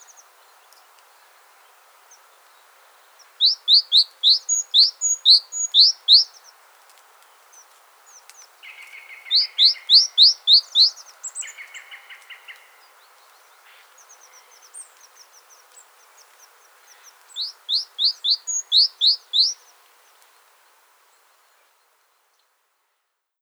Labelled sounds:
Great Tit (Parus major)
- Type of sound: call